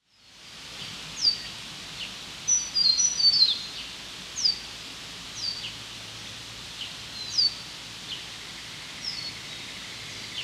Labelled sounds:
Scarlet Myzomela (Myzomela sanguinolenta)
- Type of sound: song
- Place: Benarkin State Forest, Queensland, Australia
- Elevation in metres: 360
- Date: 2018-09-12 17:30